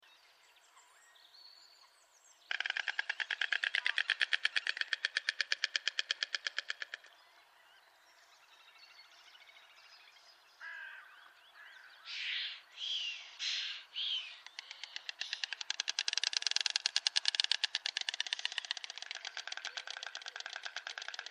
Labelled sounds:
White Stork (Ciconia ciconia)
- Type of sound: Bill clapping
- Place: Fulltofta, Skåne, Sweden
- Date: 2008-04-12
- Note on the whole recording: Recorded from birds in fence at the Swedish White Stork Projekt